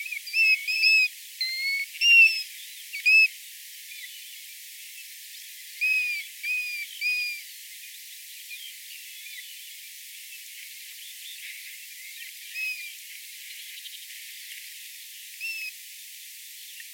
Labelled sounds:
European Golden Plover (Pluvialis apricaria)
- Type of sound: flight call
- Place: Highland, Scotland, United Kingdom
- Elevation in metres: 160
- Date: 2016-05-08 07:00
- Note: Some flying birds